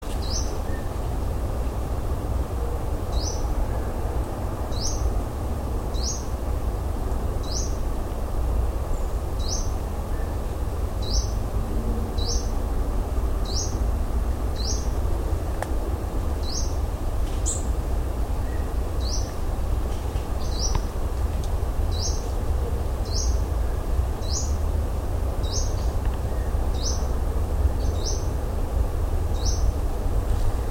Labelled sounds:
Plain Xenops (Xenops minutus)
- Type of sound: song
- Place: Brazil APA das Ilhas Fluviais do Rio Itajaí-açu, Blumenau, Santa Catarina, Brazil
- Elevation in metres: 20
- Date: 2009-05-30